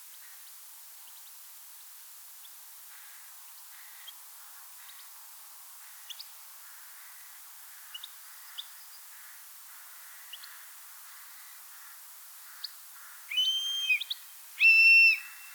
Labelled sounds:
Common Buzzard (Buteo buteo)
- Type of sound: call